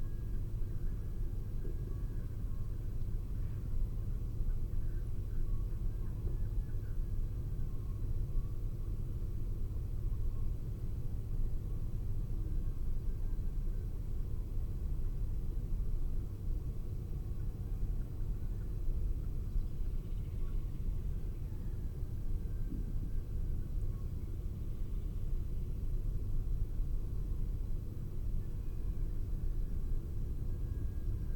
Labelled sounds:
Tawny Owl (Strix aluco)
- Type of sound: call